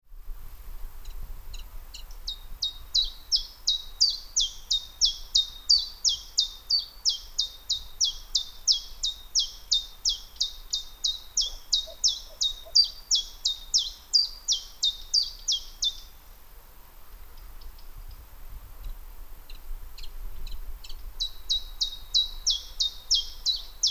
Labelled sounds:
Common Chiffchaff (Phylloscopus collybita)
- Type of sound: song
- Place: Gmina Janowo, Nidzica County, Warmian-Masurian Voivodeship, Poland
- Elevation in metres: 140
- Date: 2019-07-20 08:00